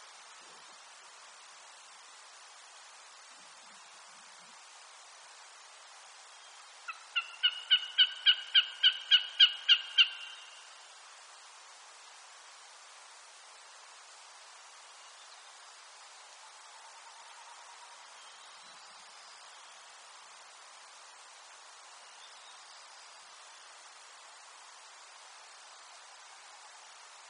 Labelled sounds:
Wilson's Snipe (Gallinago delicata)
- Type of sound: call